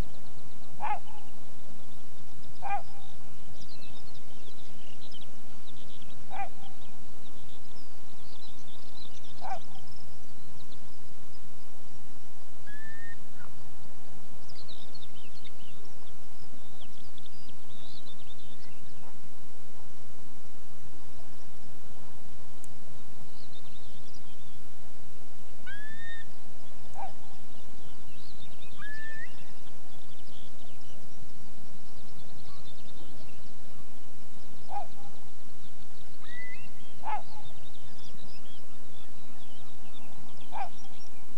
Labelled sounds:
Great Black-backed Gull (Larus marinus)
- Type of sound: flight call